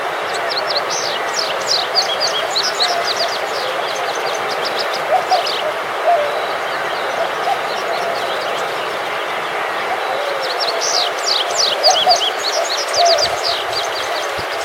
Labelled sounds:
Indigo Bunting (Passerina cyanea)
- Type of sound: song
- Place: Palo Verde Ecological Reserve, Blythe, Riverside County, California, United States
- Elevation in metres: 90
- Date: 2015-05-26 05:30